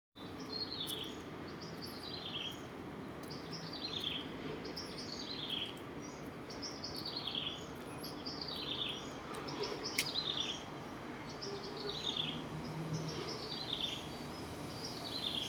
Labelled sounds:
Yellow-bellied Prinia (Prinia flaviventris)